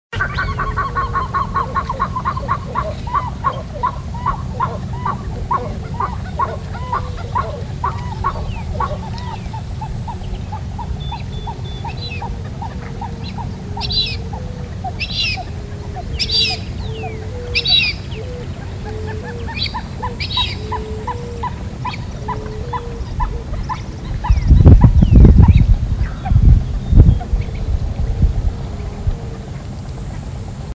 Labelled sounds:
Pied-billed Grebe (Podilymbus podiceps)
- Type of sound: duet
- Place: Manabí: La Segua marsh (Chone lakes), Ecuador
- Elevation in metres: 10
- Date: 2021-03-26 07:40